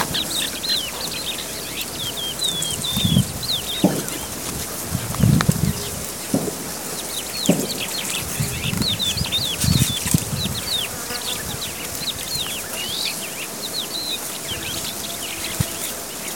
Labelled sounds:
Red-tailed Shrike (Lanius phoenicuroides)
- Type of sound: song
- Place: Har Hanegev Hadromi, Be'er Sheva, South District, Israel
- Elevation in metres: 420
- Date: 2018-03-21 07:30
- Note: Another cut of the same individual as in XC410147. Quiet subsong from a male, perched on barbed-wire fence at the perimeter of the airport